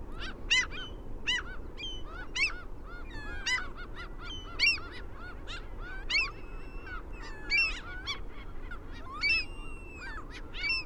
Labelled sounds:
Common Gull (Larus canus)